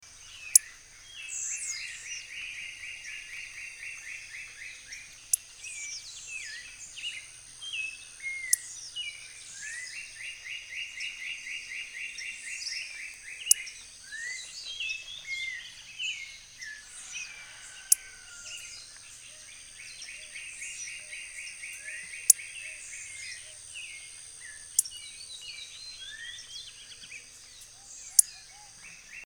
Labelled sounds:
Blue-black Grassquit (Volatinia jacarina)
- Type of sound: call
- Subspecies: splendens
- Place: Las Esquinas Rainforest Lodge, Puntarenas, Costa Rica
- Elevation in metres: 50
- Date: 2011-02-07 06:15